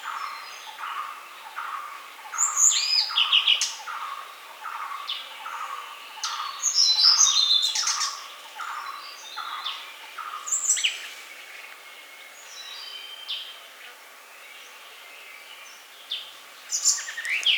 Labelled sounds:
Blue-throated Blue Flycatcher (Cyornis rubeculoides)
- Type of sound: song